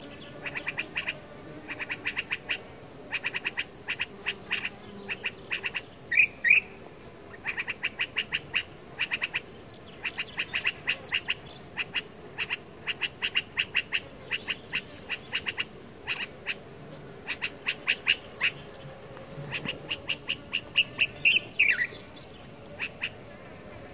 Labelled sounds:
White-spectacled Bulbul (Pycnonotus xanthopygos)
- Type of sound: call
- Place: Wadi Ash Shuwaymiyyah, Oman
- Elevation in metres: 170
- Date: 2018-11-14 07:00